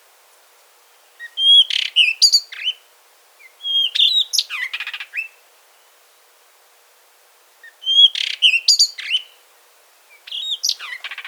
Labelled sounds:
Little Rock Thrush (Monticola rufocinereus)
- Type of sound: song